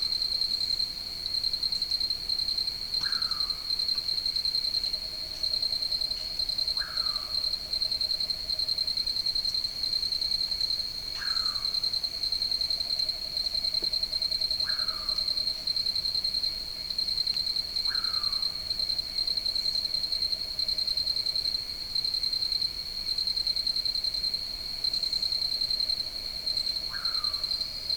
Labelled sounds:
Ocellated Poorwill (Nyctiphrynus ocellatus)
- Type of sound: song